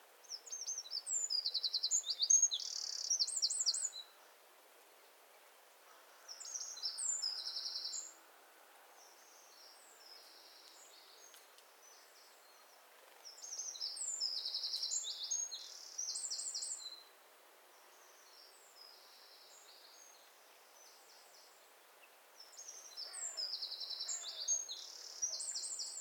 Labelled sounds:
Eurasian Wren (Troglodytes troglodytes)
- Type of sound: song, counter-singing
- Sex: male
- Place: Underhill Farm, Peak National Park, Staffordshire, England, United Kingdom
- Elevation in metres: 340
- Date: 2017-11-21 12:30
- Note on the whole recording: two or three males countersinging